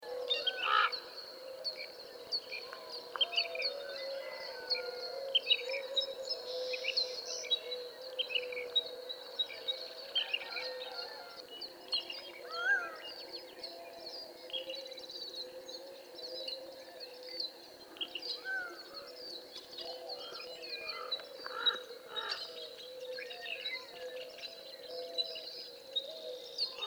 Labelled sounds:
Northern Raven (Corvus corax)
- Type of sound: call
- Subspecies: clarionensis
- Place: Zona de Restauración Laguna Grande, Baja California, Mexico
- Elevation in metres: 10
- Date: 2021-05-15 05:22